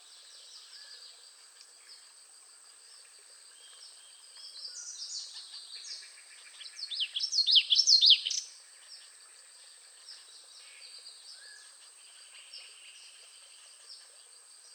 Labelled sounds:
Common Yellowthroat (Geothlypis trichas)
- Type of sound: song